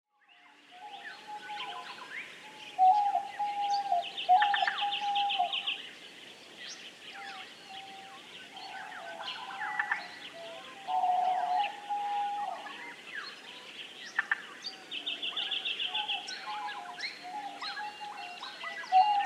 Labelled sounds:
Diamond Dove (Geopelia cuneata)
- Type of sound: song
- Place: Murrawombie, Bogan Shire Council, New South Wales, Australia
- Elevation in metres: 160
- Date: 2020-09-01 07:30